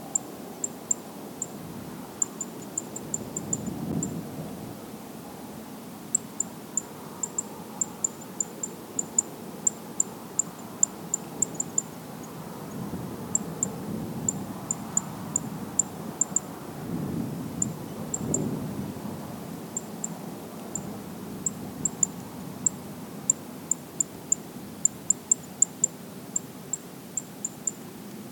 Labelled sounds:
Bell's Sparrow (Artemisiospiza belli)
- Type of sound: call